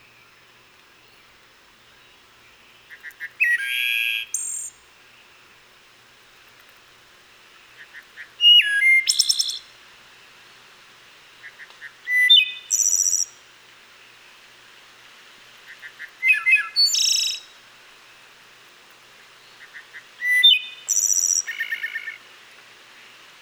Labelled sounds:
Wood Thrush (Hylocichla mustelina)
- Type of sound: dawn song